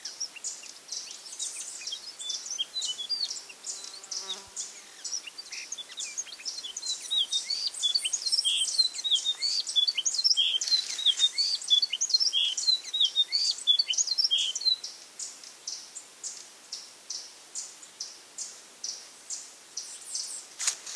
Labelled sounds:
Timberline Wren (Thryorchilus browni)
- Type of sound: song